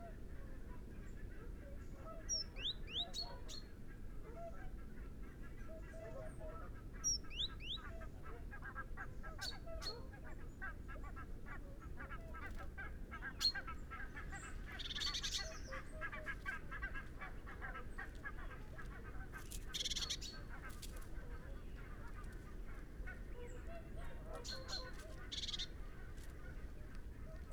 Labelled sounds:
Great Tit (Parus major)
- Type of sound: call, flight call
- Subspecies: newtoni
- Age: adult
- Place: Caerlaverock WWT, Dumfriesshire, Scotland, United Kingdom
- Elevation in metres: 10
- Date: 2022-01-31 09:27